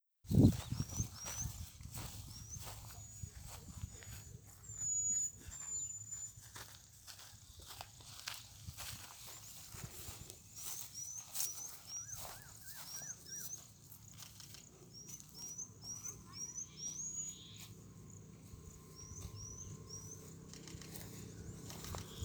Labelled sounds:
Jerdon's Bush Lark (Mirafra affinis)
- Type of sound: song
- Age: adult
- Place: Gojaburu camping area (near Tenyasi), Medinipur Division, West Bengal, India
- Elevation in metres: 280
- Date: 2023-05-28 17:34
- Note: Mixture of fallow field, scrubby dry grasslands surrounded by rocky hills. few large trees and one or two small man made waterbodies. The bird singing on the ground flew up in a lone tree and started singing